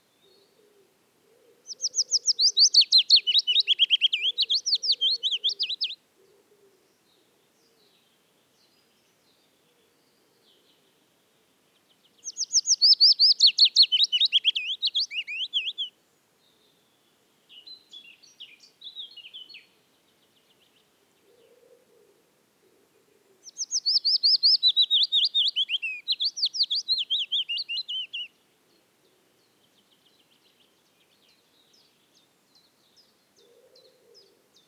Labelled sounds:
Willow Warbler (Phylloscopus trochilus)
- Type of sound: song